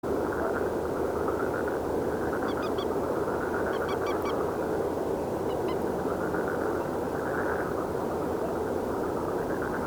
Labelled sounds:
Common Moorhen (Gallinula chloropus)
- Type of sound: flight call
- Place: Sibirtsevo, Chernigovskiy rayon, Primorskiy kray, Russian Federation
- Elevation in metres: 70
- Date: 2015-04-30 04:30